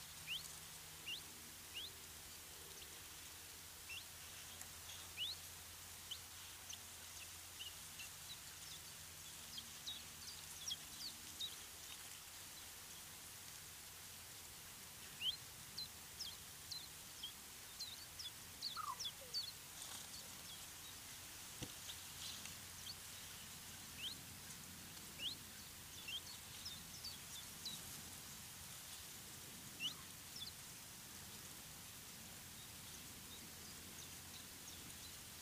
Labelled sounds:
Common Chiffchaff (Phylloscopus collybita)